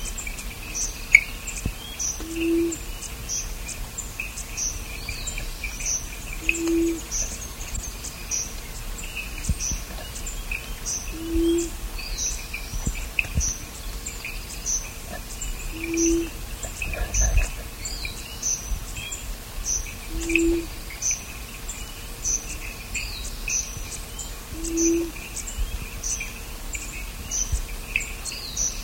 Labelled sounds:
White-throated Quail-Dove (Zentrygon frenata)
- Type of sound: song